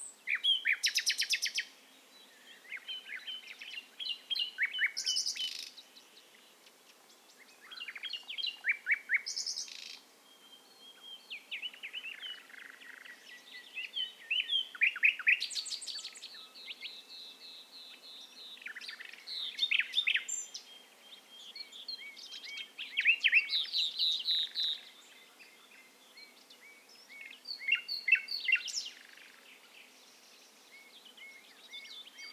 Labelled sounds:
Common Nightingale (Luscinia megarhynchos)
- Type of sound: song